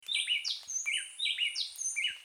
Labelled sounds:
Grey-breasted Wood Wren (Henicorhina leucophrys)
- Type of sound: song
- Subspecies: leucophrys
- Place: Bellavista, Tandayapa, Ecuador
- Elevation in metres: 2200
- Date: 2006-10-10